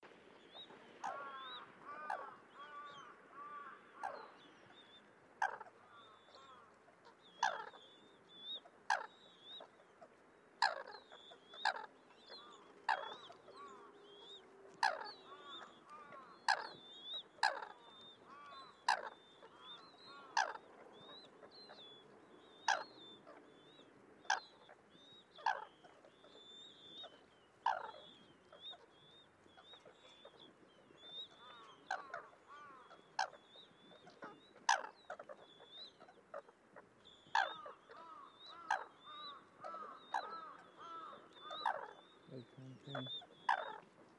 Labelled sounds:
Red-crowned Crane (Grus japonensis)
- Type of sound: call
- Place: Kushiro, Japan
- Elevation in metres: 40
- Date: 2015-01-20 14:00
- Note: grunt calls while feeding. High pitched calls are juvenile birds